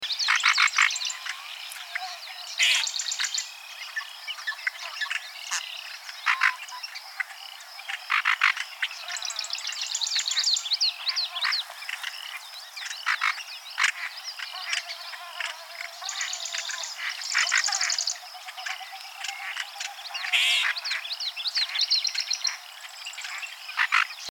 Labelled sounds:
Marsh Wren (Cistothorus palustris)
- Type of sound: call
- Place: Horsehead Lake, Kidder Co., North Dakota, United States
- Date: 2007-06-14 19:10